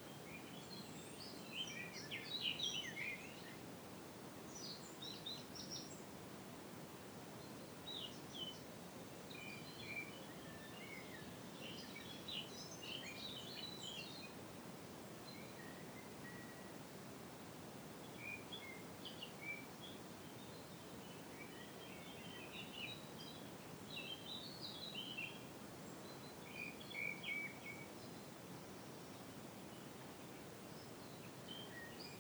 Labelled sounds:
Eurasian Blackcap (Sylvia atricapilla)
- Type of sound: song